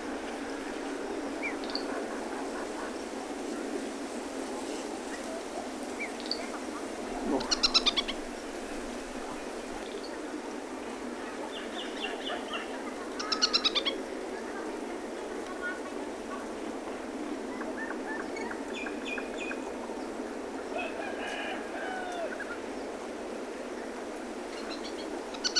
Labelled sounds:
Brown-throated Martin (Riparia paludicola)
- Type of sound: flight call